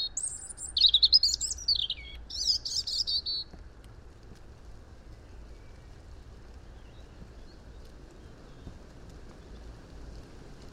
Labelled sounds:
European Robin (Erithacus rubecula)